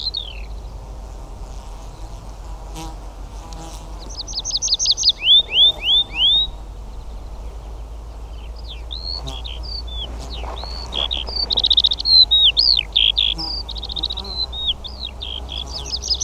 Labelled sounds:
Tree Pipit (Anthus trivialis)
- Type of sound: song